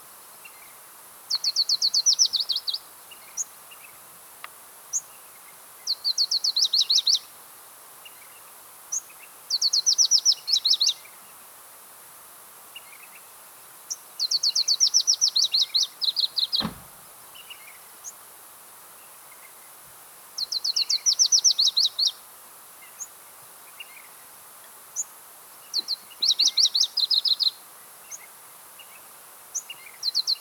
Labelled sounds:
Lucy's Warbler (Leiothlypis luciae)